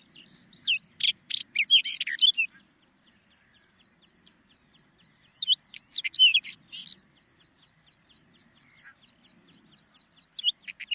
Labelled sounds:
Whinchat (Saxicola rubetra)